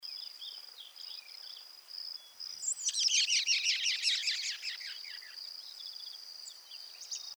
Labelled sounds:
Abert's Towhee (Melozone aberti)
- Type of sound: duet
- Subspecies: aberti
- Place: San Simon Cienega, Cochise County, Arizona, United States
- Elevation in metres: 1100
- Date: 2009-08-08 07:41
- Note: 1st cut of these individuals; [previously used subspecies 'vorhiesi' used by Phillips et al. not used by IOC now]